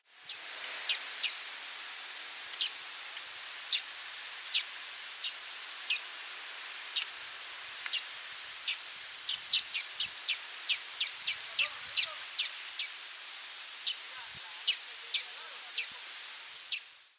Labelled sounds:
Volcano Junco (Junco vulcani)
- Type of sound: call
- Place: Volcan Irazu National Park, Costa Rica
- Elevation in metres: 3400
- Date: 2019-07-14 08:30